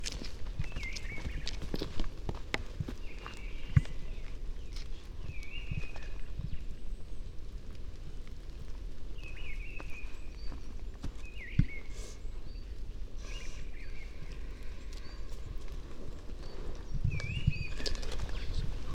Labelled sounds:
Mistle Thrush (Turdus viscivorus)
- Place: Arrondissement de Grenoble (near Revel), Isere, Auvergne-Rhône-Alpes, France
- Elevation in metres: 1300
- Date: 2024-03-10 17:00